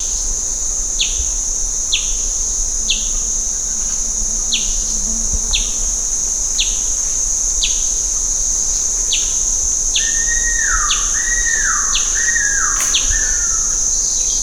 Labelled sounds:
Malagasy Green Sunbird (Cinnyris notatus)
- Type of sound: call
- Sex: male
- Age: adult
- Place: Bemanevika, Bealanana District, Mahajanga Province, Madagascar
- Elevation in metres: 1600
- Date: 2020-12-02 14:40